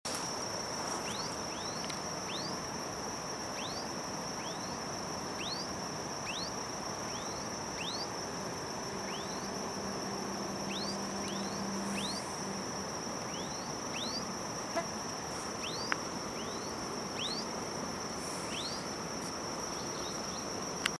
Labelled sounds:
Long-tailed Tyrant (Colonia colonus)
- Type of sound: call
- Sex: female, male
- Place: Brisas, Colombia
- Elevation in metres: 1400
- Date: 2021-01-13 16:00